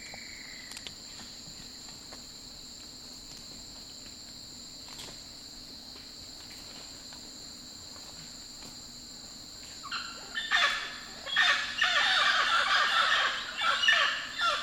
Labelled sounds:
Southern Mealy Amazon (Amazona farinosa)